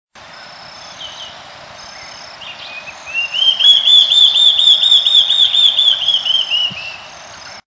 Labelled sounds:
Large-tailed Antshrike (Mackenziaena leachii)
- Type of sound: song
- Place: Moconá, Misiones, Argentina
- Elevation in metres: 260